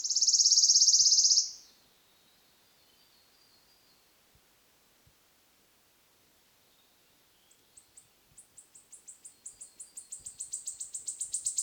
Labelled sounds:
Wood Warbler (Phylloscopus sibilatrix)
- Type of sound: song